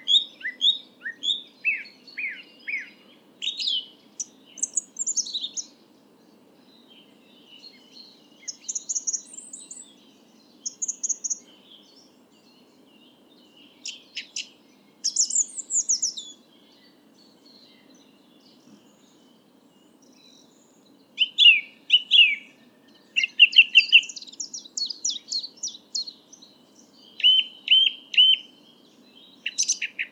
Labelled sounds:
Song Thrush (Turdus philomelos)
- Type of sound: song